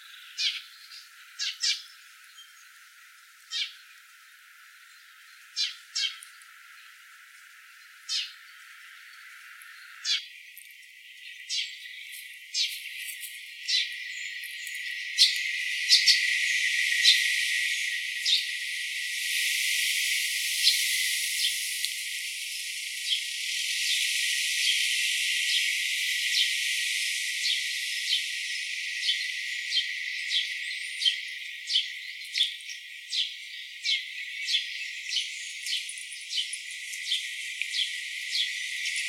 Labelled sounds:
Eurasian Tree Sparrow (Passer montanus)
- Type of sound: call
- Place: Bobingen / Schwettinger -in Bayern, Germany
- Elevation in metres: 516
- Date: 2018-09-30